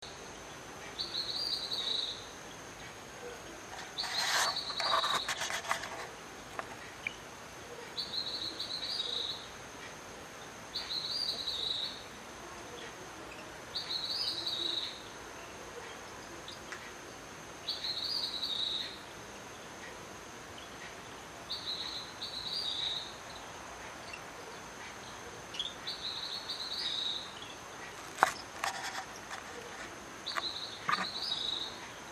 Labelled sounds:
Grey Kingbird (Tyrannus dominicensis)
- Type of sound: flight call
- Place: Jamaica Kingston, Saint Andrew Parish, Jamaica
- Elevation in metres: 70
- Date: 2013-05-18 03:30